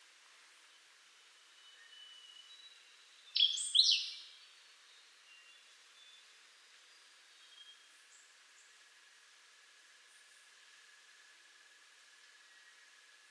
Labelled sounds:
Orange-billed Nightingale-Thrush (Catharus aurantiirostris)
- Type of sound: song